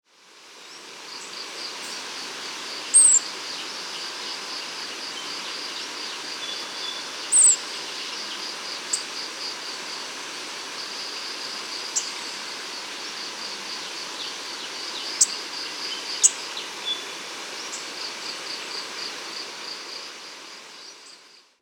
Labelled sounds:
Orange-bellied Flowerpecker (Dicaeum trigonostigma)
- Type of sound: call
- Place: Poring Hot Springs, Sabah, Borneo, Malaysia
- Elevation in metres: 460
- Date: 2014-01-10 07:00